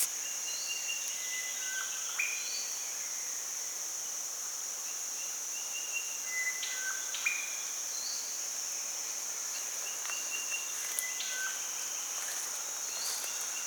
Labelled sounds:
Yellow-bellied Wattle-eye (Platysteira concreta)
- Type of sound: song
- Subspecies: graueri
- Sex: male
- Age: adult
- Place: Kakamega Forest, Kakamega County, Kenya
- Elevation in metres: 1600
- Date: 2024-02-19 08:27
- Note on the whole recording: Bird singing in rain forest from perch about 15 feet above the ground. Recording amplified, noise below 150 kHz removed, and high pass filter applied using Audacity